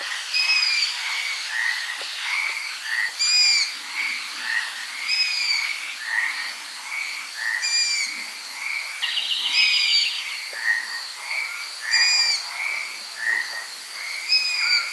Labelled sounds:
Long-eared Owl (Asio otus)
- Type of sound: begging call
- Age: juvenile
- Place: Lansargues, Hérault, Occitanie, France
- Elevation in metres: 0
- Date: 2017-05-17 21:30